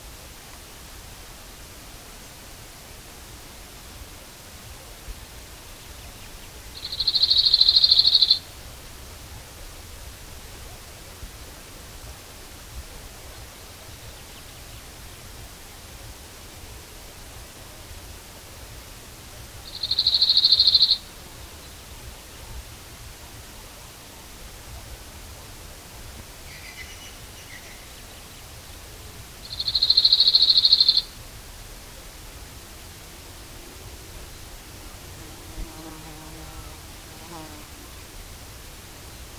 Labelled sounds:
Cirl Bunting (Emberiza cirlus)
- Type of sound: song